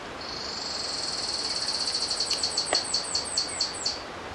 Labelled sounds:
Streaked Tuftedcheek (Pseudocolaptes boissonneautii)
- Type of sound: song
- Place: Gambita, Santander, Colombia
- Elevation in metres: 2400
- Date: 2019-02-09 09:50